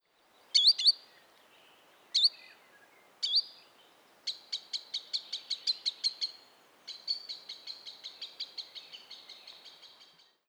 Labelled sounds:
Green Sandpiper (Tringa ochropus)
- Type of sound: alarm call, call
- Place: Aesoo, Tori Parish, Pärnu County, Estonia
- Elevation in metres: 40
- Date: 2022-05-23 09:00
- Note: Same as XC740330. hpf